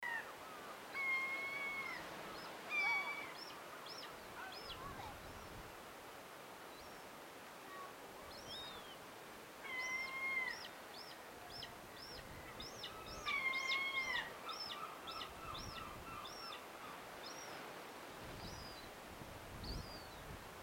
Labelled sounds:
European Herring Gull (Larus argentatus)
- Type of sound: begging call, call
- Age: adult, juvenile
- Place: Étretat, Seine-Maritime, Normandie, France
- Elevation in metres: 10
- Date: 2020-07-01 14:30